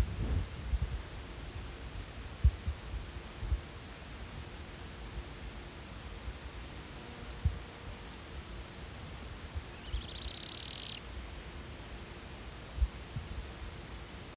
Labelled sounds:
Streak-backed Canastero (Asthenes wyatti)